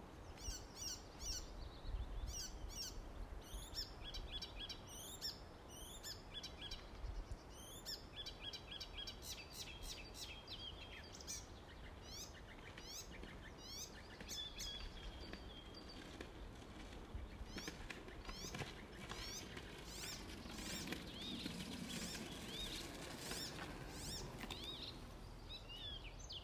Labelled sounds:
Icterine Warbler (Hippolais icterina)